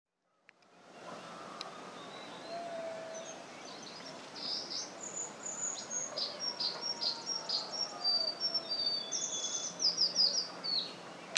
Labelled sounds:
White-gorgeted Flycatcher (Anthipes monileger)
- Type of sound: song
- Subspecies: monileger
- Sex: male
- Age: adult
- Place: Yuksom outskirts, West Sikkim, Sikkim, India
- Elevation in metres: 2000
- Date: 2021-03-26 08:08